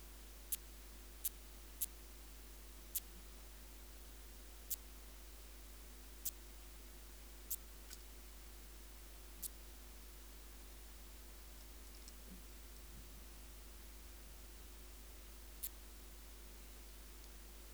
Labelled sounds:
Raymond's Bush-cricket (Yersinella raymondii)
- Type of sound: calling song